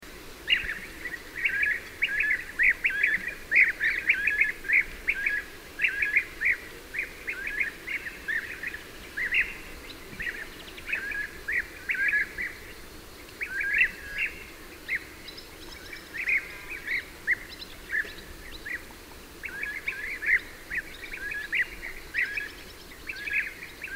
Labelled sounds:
European Bee-eater (Merops apiaster)
- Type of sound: call
- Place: Bocchigliero, Province of Cosenza, Calabria, Italy
- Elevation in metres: 1000
- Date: 2013-07-31 19:05
- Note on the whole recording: A group of about 100 birds on a glade